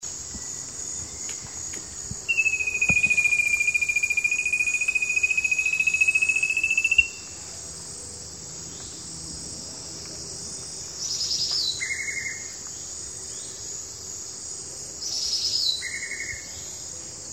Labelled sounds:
Rufous-capped Antthrush (Formicarius colma)
- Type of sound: song
- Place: Sacha Lodge, Sucumbios, Ecuador
- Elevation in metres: 250
- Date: 2010-02-18 07:50
- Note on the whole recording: Response to playback from a bird walking on the ground under wooden tower in moderately dense understory